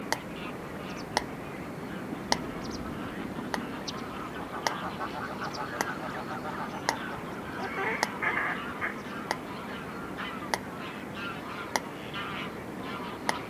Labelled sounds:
Eurasian Coot (Fulica atra)
- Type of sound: call
- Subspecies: atra
- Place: Wallnau Waterfowl Reserve - Fehmarn, Schleswig-Holstein, Germany
- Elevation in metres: 0
- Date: 2017-04-21 06:00
- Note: dry "bill snapping"-sound of a coot, recorded from under 10 m distance. Sound probably not only produced by bill snapping